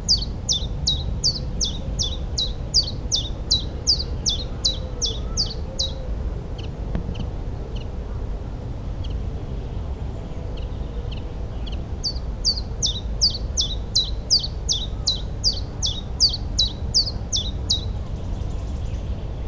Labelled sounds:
Common Chiffchaff (Phylloscopus collybita)
- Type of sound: song